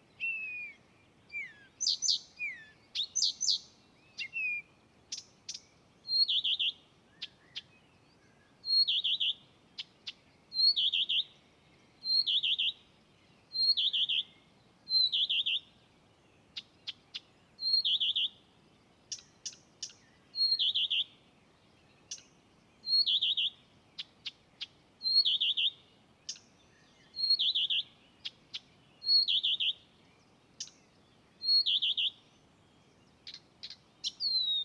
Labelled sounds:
Blyth's Reed Warbler (Acrocephalus dumetorum)
- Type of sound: song